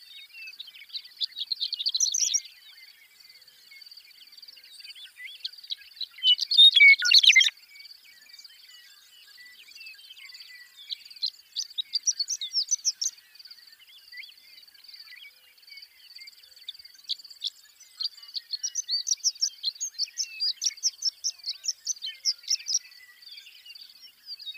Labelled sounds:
Horned Lark (Eremophila alpestris)
- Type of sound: song